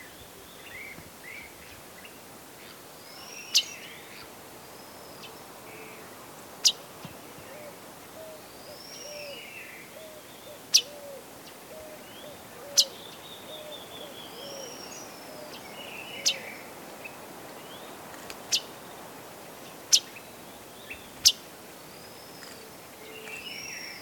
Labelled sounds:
Red Tanager (Piranga flava)
- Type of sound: call
- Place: Filadelfia, Boquerón, Paraguay
- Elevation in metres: 150
- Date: 2014-09-20 07:30